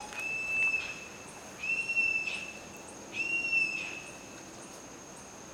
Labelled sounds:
Yellow-headed Caracara (Milvago chimachima)
- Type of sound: call
- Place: Turrialba, Turrialba, Provincia de Cartago, Costa Rica
- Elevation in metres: 650
- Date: 2018-02-28 14:00